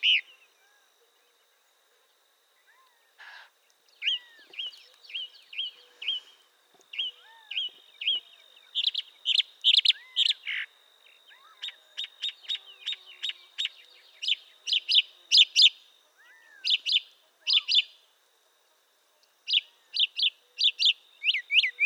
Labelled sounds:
Northern Mockingbird (Mimus polyglottos)
- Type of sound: song